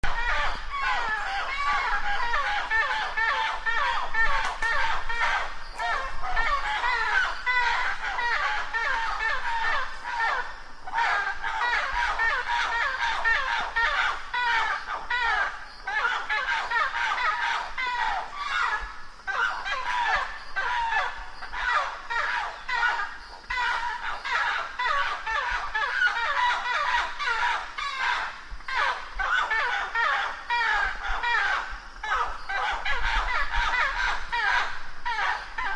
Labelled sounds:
Red-throated Caracara (Ibycter americanus)
- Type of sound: call
- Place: Cristalino Jungle Lodge, MT, Brazil
- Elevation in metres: 260
- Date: 2011-09-18 06:25
- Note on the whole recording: Raucous chorus of at least 2 birds. Short break in this cut was about half a minute. Habitat is terra firme forest